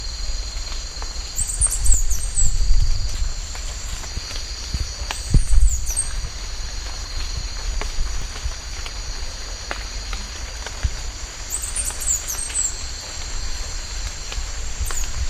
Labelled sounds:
Pale-tailed Barbthroat (Threnetes leucurus)
- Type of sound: song
- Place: Allpahuayo-Mishana Reserve, Loreto, Peru
- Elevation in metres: 100
- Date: 2006-10-11 08:45
- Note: Id by Nick Athanas & Sjoerd Mayer. Bird perched 1 meter above forest floor